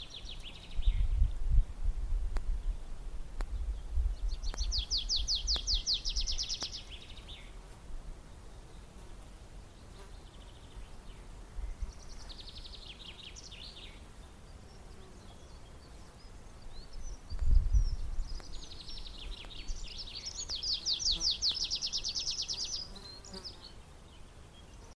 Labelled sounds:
Tree Pipit (Anthus trivialis)
- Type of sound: song